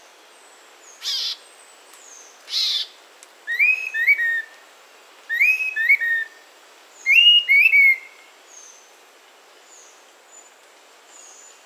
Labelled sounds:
White-breasted Wood Wren (Henicorhina leucosticta)
- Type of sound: call, song
- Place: Pipeline Road, Colon, Panama
- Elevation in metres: 100
- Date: 2019-02-01 10:00